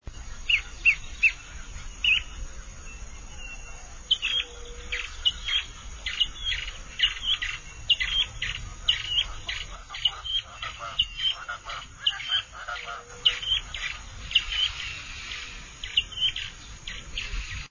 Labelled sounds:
Rusty-backed Antwren (Formicivora rufa)
- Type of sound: song
- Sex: female, male
- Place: Yacuma, Beni Department, Bolivia
- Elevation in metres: 190
- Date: 1998-10-03 06:30
- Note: Duet and songs of a pair of antwrens in low thick shrubs. I barely saw them (one bird had a striped breast) but Dan Lane identified the species